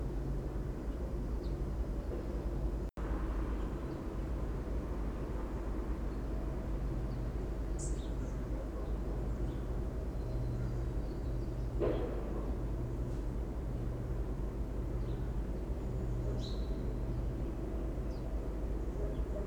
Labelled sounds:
House Sparrow (Passer domesticus)
- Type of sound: nocturnal flight call
- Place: Tarnos, Landes, Nouvelle-Aquitaine, France
- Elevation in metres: 40
- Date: 2019-11-22 07:35
- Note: Calls at : 00:01, 00:04, 00:07 and maybe 00:18. Could it be a Lapland Bunting (Calcarius lapponicus)?